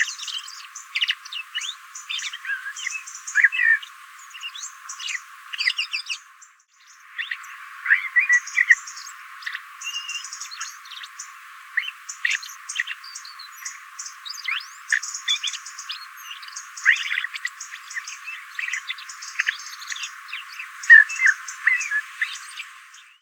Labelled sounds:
Common Blackbird (Turdus merula)
- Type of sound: subsong